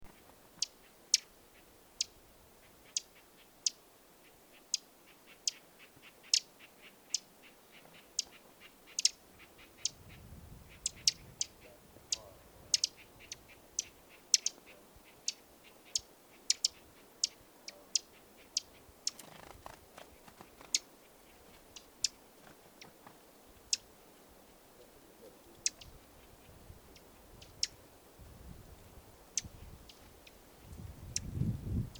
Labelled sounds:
Lincoln's Sparrow (Melospiza lincolnii)
- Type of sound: call
- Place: Coronado National Forest (nerar Chiricahua National Monument), Cochise County, Arizona, United States
- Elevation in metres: 1700
- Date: 2013-12-29 13:00
- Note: Tick notes from a bird in low shrubs